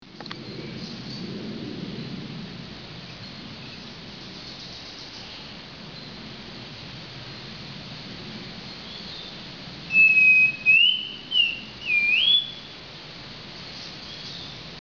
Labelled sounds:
Brown-winged Schiffornis (Schiffornis turdina)
- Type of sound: song
- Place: Abreu e Lima, Pernambuco, Brazil
- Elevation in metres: 130
- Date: 2012-01-18
- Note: Taken from video camera